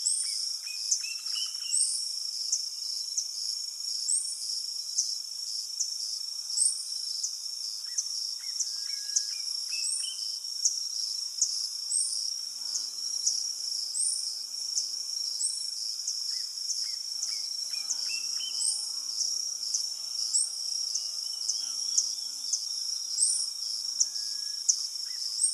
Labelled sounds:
Paradise Tanager (Tangara chilensis)
- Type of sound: dawn song